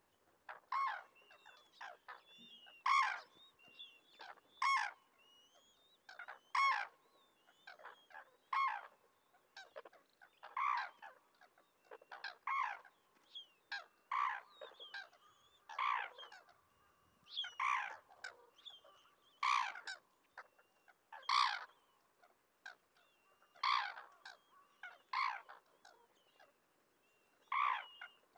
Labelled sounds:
Red-crowned Crane (Grus japonensis)